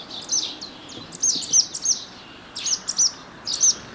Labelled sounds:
Icterine Warbler (Hippolais icterina)
- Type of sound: song
- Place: Gedser, Danmarksgade, Denmark
- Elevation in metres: 8
- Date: 2017-05-26 06:31
- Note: Icterine warbler doing a great job of mimic warning call of barn swallow. Volume increase applied